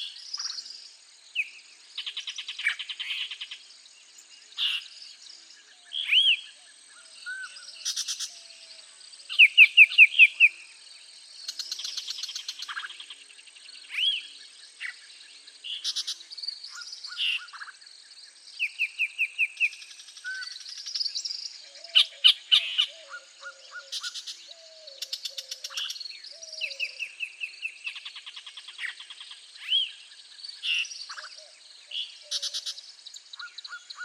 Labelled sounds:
Yellow-breasted Chat (Icteria virens)
- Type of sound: song